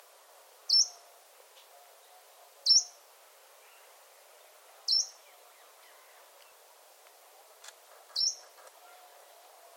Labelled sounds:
Brooks's Leaf Warbler (Phylloscopus subviridis)
- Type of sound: call
- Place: Kot Qaim Khan, Ferozepur, Punjab, India
- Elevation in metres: 200
- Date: 2018-12-29 08:30